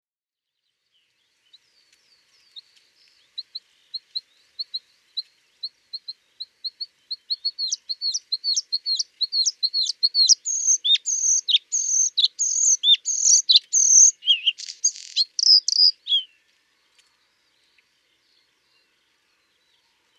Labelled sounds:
Bluethroat (Luscinia svecica)
- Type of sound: song
- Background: (Achtergrond: Oeverzwaluw)
- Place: Kluizendok, Oost-Vlaanderen, Belgium
- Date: 2009-04-11 11:15